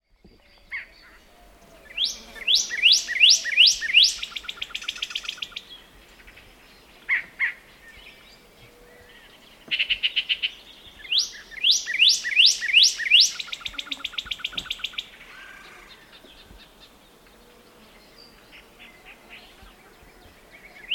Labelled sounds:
Northern Cardinal (Cardinalis cardinalis)
- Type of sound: song
- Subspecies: superbus
- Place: Arroyo La Ventana, San Pedro de la Cueva, Sonora, Mexico
- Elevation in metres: 460
- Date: 2022-07-26 11:22